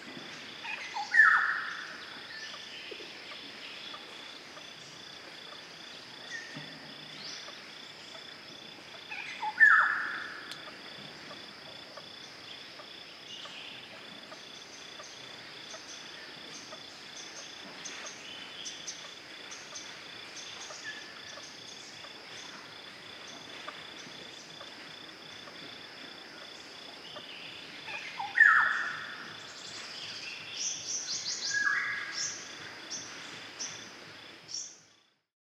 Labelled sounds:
Black-hooded Oriole (Oriolus xanthornus)
- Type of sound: song